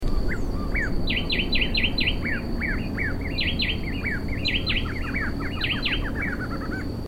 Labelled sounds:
Buff-breasted Wren (Cantorchilus leucotis)
- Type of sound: song
- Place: Porto Ferreira, São Paulo, Brazil
- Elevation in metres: 600
- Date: 2010-11-09 16:00